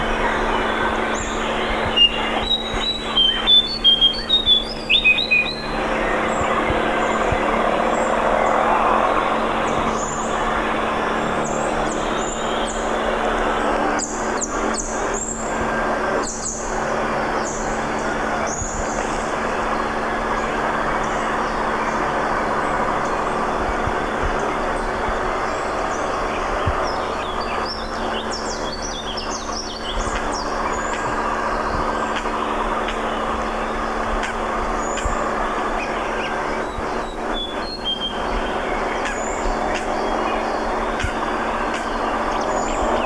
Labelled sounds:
Lesser Shortwing (Brachypteryx leucophris)
- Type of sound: song
- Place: Bedugul, Bali, Indonesia
- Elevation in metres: 1100
- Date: 1997-08-05